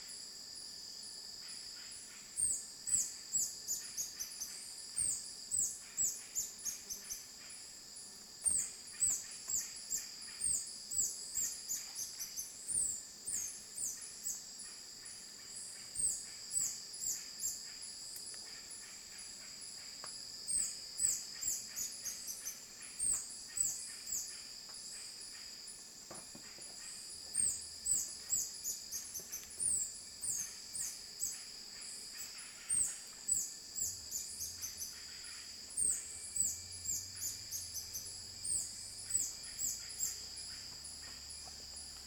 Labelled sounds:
Reddish Hermit (Phaethornis ruber)
- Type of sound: song
- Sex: male
- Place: Saul, St Laurent Du Maroni, French Guiana
- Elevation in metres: 210
- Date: 2012-09-16 09:24
- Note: Distance to mic. 4m. Natural song at lek